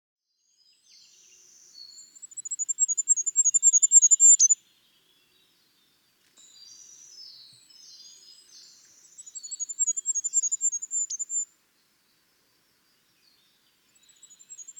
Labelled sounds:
Goldcrest (Regulus regulus)
- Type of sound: song
- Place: Mount Fuji east side, Japan
- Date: 2015-05-20 5:30